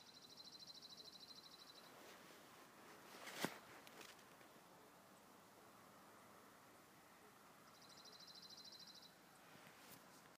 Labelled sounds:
Cirl Bunting (Emberiza cirlus)
- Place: Strada delle Cunette, Provincia di Treviso, Veneto, Italy
- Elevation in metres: 190
- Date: 2020-10-18 18:00
- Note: The recording isn't modified. The bird was singing over a wire, in a vineyard